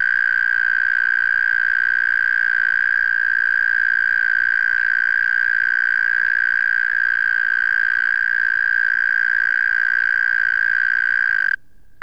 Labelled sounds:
European mole cricket (Gryllotalpa gryllotalpa)
- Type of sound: calling song